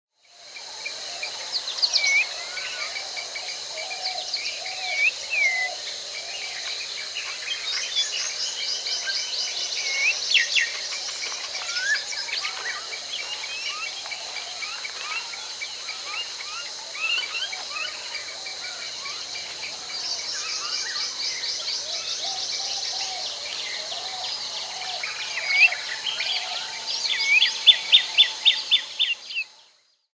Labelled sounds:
Marshall's Iora (Aegithina nigrolutea)